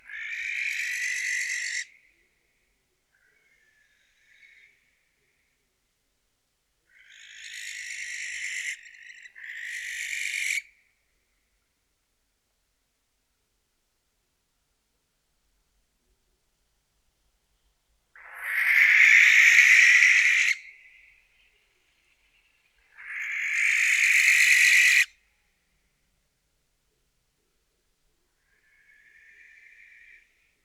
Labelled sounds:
Western Barn Owl (Tyto alba)
- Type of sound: flight call
- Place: La Roche-l'Abeille, Haute-Vienne, Nouvelle-Aquitaine, France
- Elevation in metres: 460
- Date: 2018-12-23 22:00